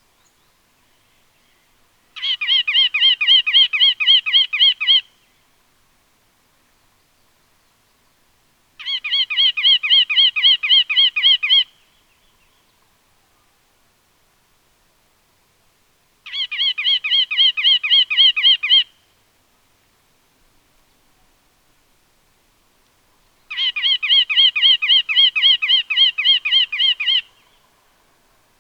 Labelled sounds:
Algerian Nuthatch (Sitta ledanti)
- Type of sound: song